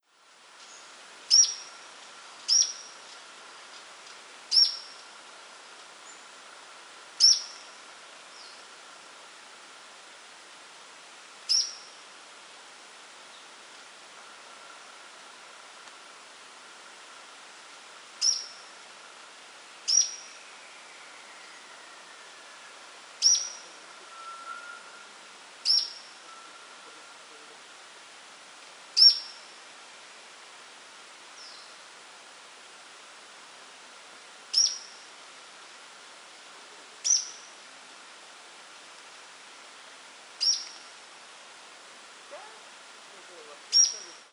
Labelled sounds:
Scaly-throated Foliage-gleaner (Anabacerthia variegaticeps)
- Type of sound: call
- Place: Reserva del Bicentenario, Zongolica, Veracruz, Mexico
- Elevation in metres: 1500
- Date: 2019-02-14 18:00
- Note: Ave escuchada en el sotobosque, vegetación muy densa. Amplificado